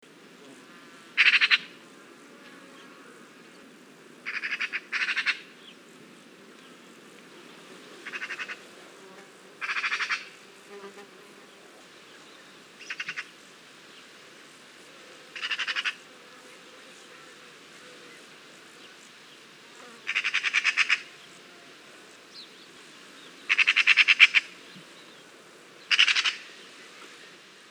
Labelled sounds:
Eurasian Magpie (Pica pica)
- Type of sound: call
- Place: Tajo - Salor (near Monroy), Cáceres, Extremadura, Spain
- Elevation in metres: 400
- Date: 1995-06-26